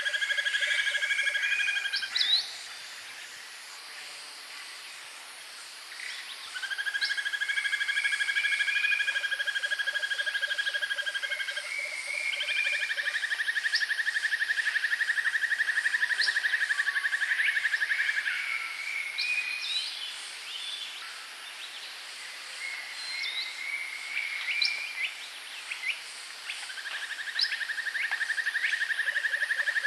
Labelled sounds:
White-necked Puffbird (Notharchus hyperrhynchus)